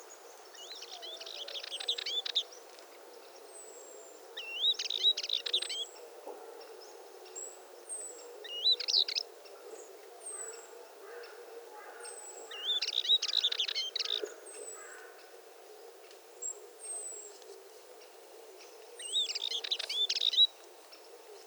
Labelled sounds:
Dartford Warbler (Curruca undata)
- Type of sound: song
- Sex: male
- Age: adult
- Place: Arrondissement du Blanc (near Mézières-en-Brenne), Indre, Centre-Val de Loire, France
- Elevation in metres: 110
- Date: 2023-11-26 10:58